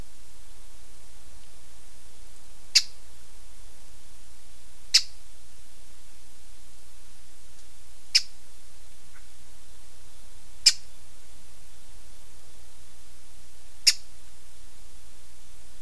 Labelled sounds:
Slaty Spinetail (Synallaxis brachyura)
- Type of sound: alarm call
- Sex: male
- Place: Parque Regional Barbas-Bremen, Filandia, Quindio. Sector Bremen-La Popa, Colombia
- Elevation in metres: 1800
- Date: 2007-11-12 15:45
- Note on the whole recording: Ref: OHM006A 2641. One bird moving in tangle, then another approached it. Low Montane Forest. 30m distace to Mic. Natural Vocalization